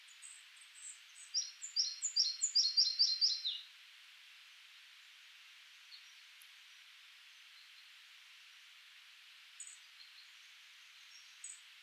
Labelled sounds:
Red-breasted Flycatcher (Ficedula parva)
- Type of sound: song
- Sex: male
- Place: Bieszczadzki NP, Powiat bieszczadzki, Podkarpackie, Poland
- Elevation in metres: 700
- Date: 2020-05-16 15:30
- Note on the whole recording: such as XC690004